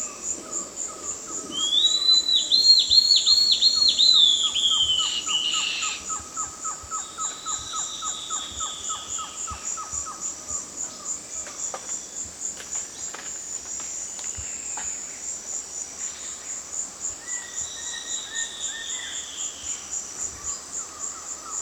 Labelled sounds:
Hairy-crested Antbird (Rhegmatorhina melanosticta)
- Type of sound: song